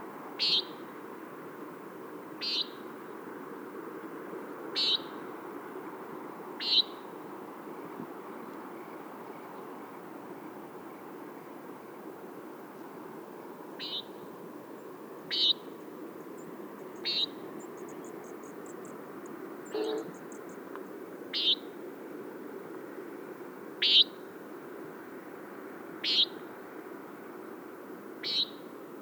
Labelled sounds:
Common Nighthawk (Chordeiles minor)
- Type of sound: call